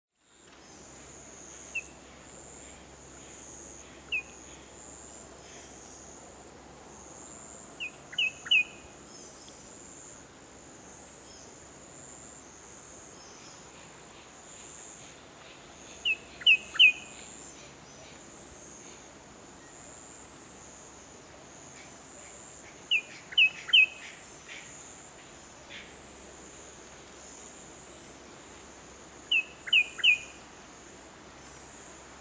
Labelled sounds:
Northern Cardinal (Cardinalis cardinalis)
- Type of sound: song
- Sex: male
- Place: River Lakes Conservation Area near Viera, Brevard Co, Florida, United States
- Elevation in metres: 0
- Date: 2016-05-28 09:20
- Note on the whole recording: on pine tree